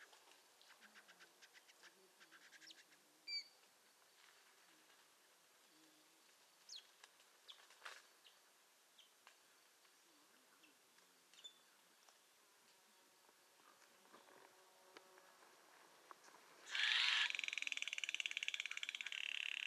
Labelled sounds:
Sharp-shinned Hawk (Accipiter striatus)
- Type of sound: call